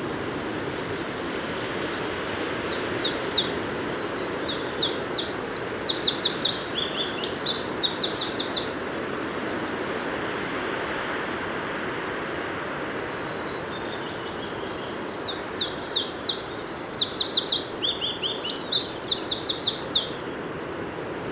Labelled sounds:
Common Chiffchaff (Phylloscopus collybita)
- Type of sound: song